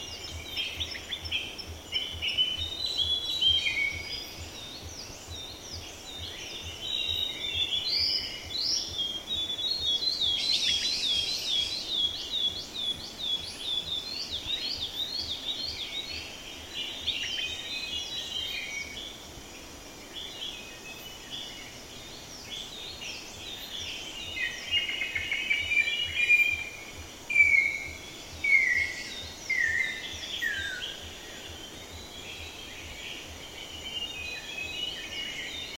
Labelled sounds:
Spotted Wood Kingfisher (Actenoides lindsayi)
- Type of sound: song